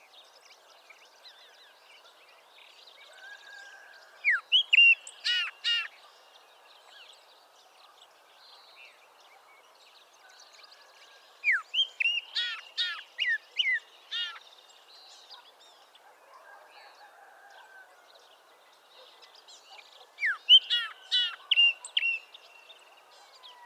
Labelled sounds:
Blue Mockingbird (Melanotis caerulescens)
- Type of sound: song